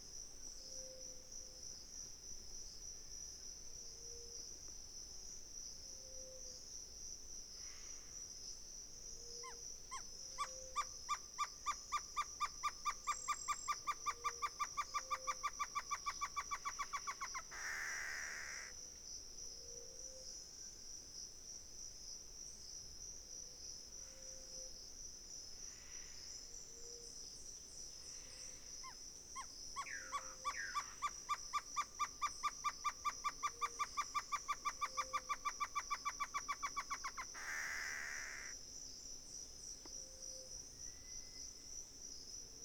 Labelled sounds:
Great Antshrike (Taraba major)
- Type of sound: song